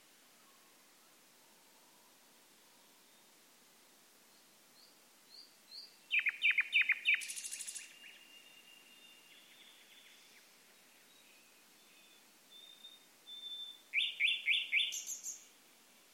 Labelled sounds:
Common Nightingale (Luscinia megarhynchos)
- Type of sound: song